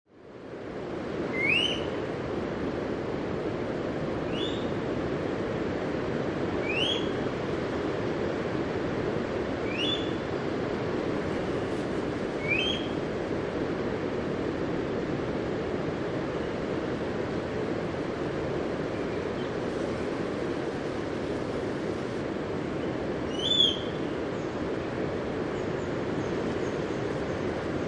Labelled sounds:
Samoan Starling (Aplonis atrifusca)
- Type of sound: song
- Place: Upolu, Lalomanu, Western Samoa
- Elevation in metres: 1
- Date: 2012-07-15 10:19
- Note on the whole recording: Bird singing from top of a dead tree. Equipment used: Telinga pro7 Stereo Dat Mic, Sound Devices 702